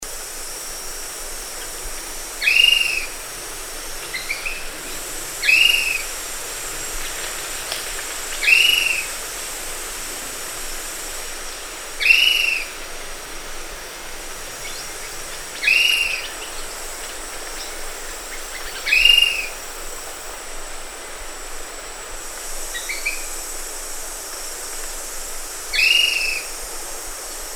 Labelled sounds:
Short-crested Flycatcher (Myiarchus ferox)
- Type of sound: canto
- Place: Parque das Trilhas, Guaramiranga-CE, Ceará, Brazil
- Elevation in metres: 835
- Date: 2015-02-14 12:40